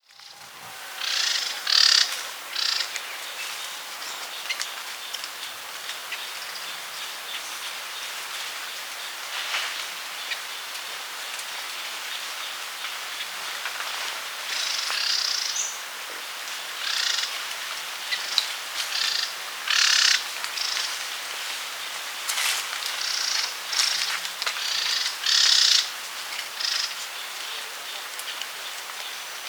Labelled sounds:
Pin-striped Tit-Babbler (Mixornis gularis)
- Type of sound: call
- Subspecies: lutescens
- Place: Chiang Rai HRDI, Huai Chomphu, Mueang Chiang Rai District, Chiang Rai, Thailand
- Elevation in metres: 1400
- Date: 2023-12-23 15:07